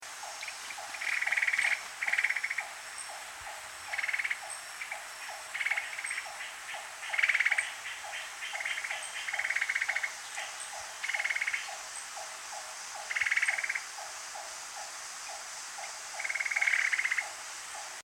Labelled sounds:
Cream-vented Bulbul (Pycnonotus simplex)
- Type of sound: call
- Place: Ban Bang Thieo, Khao Nor Chuchi, Krabi, Thailand
- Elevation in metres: 80
- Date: 2008-04-12
- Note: In deep gully with palms and lianas